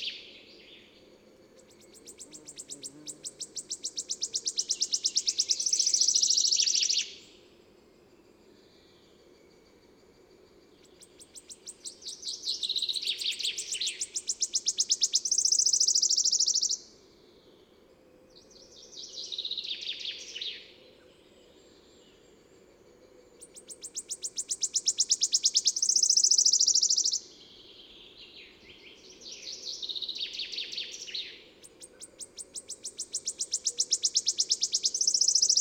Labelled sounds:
Wood Warbler (Phylloscopus sibilatrix)
- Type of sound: song